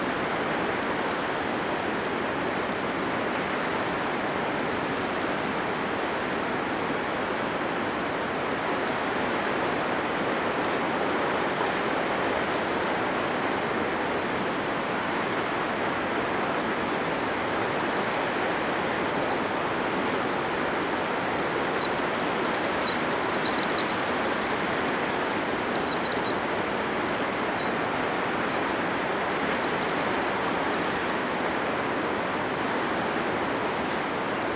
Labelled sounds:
Common Sandpiper (Actitis hypoleucos)
- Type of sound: call, flight call, nocturnal flight call
- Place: Ouessant, Finistère, Bretagne, France
- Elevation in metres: 30
- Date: 2020-08-18 01:00